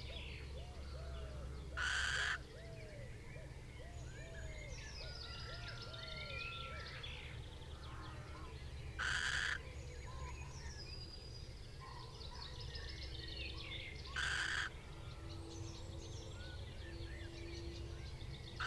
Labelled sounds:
Little Owl (Athene noctua)
- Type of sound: call